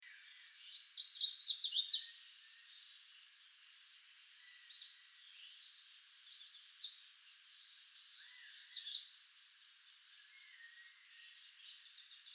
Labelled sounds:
American Yellow Warbler (Setophaga aestiva)
- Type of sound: song
- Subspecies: sonorana
- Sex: male
- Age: adult
- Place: Lower Eagle Creek, Greenlee County, Arizona, United States
- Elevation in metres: 1100
- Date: 2020-05-29 05:22